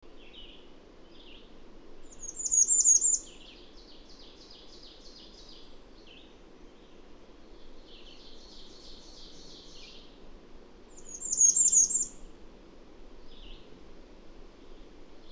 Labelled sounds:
Bay-breasted Warbler (Setophaga castanea)
- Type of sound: song
- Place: L'Anse-Saint-Jean, Le Fjord-du-Saguenay Regional County Municipality, Quebec, Canada
- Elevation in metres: 260
- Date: 2008-06-14 17:00